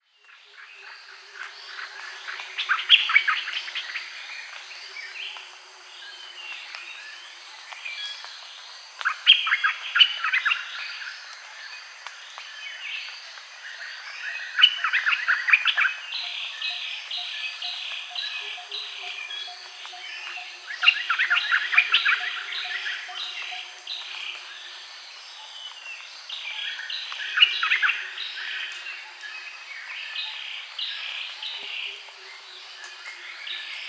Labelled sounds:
Stripe-throated Bulbul (Pycnonotus finlaysoni)
- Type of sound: call, song
- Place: Kaeng Krachan National Park, KM 7-12, Phetchaburi, Thailand
- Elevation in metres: 340
- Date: 2014-04-05 07:00
- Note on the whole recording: Bird exhibited a good variety of vocalisations